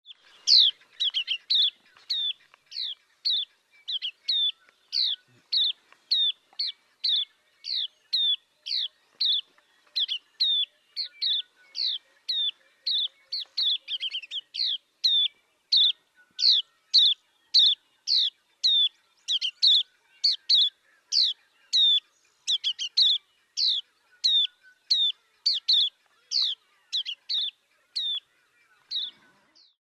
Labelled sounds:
Cape White-eye (Zosterops virens)